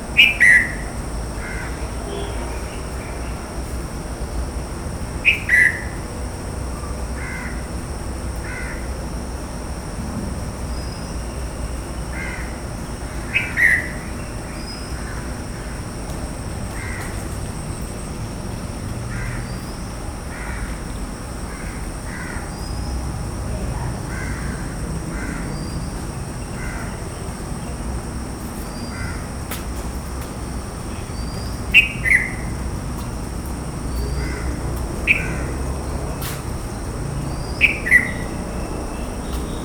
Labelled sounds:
Red-vented Bulbul (Pycnonotus cafer)
- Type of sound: call